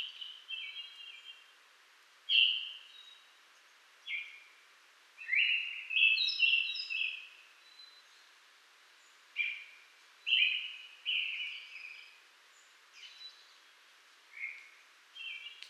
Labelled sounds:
Black Thrush (Turdus infuscatus)
- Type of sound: song